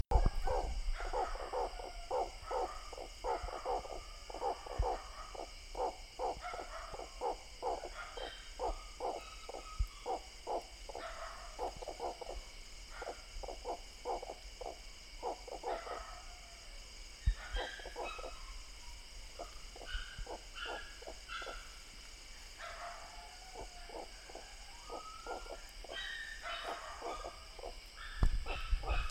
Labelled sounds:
Rote Boobook (Ninox rotiensis)
- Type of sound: song
- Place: Bolatena, Roti, Indonesia
- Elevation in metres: 20
- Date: 2009-08-10 20:00
- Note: A series of recordings of a pair of Rote Boobook, now split from Southern Boobook - based on morphological, genetic and vocal differences. This pair was also photographed. More info about this observation and about splitting this species: Verbelen, P. (2010) First field observations of Ninox (novaeseelandiae) rotiensis on Roti island, Lesser Sundas, Indonesia. BirdingASIA 13: 85-89. Chyi Yin Gwee, Les Christidis, James A. Eaton, Janette A. Norman, Colin R. Trainor, Philippe Verbelen, Frank E. Rheindt. Bioacoustic and multi-locus DNA data of Ninox owls support high incidence of extinction and colonisation on small, low-lying islands across Wallacea. Molecular Phylogenetics and Evolution. December 2016